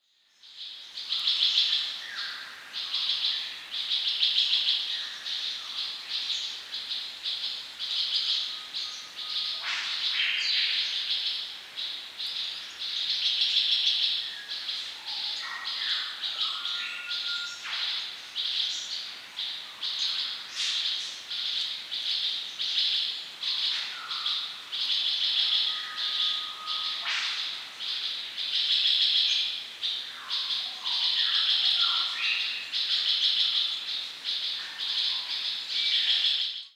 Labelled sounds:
Australian Logrunner (Orthonyx temminckii)
- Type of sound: song
- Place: Border Ranges National Park (near Border Ranges), New South Wales, Australia
- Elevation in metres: 800
- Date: 2013-07-16 10:00